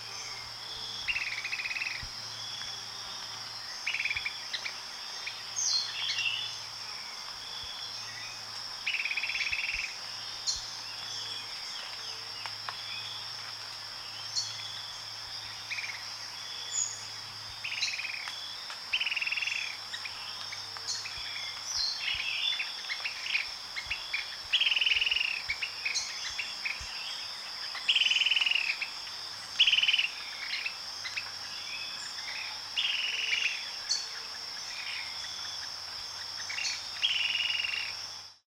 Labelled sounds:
Yellow Tyrannulet (Capsiempis flaveola)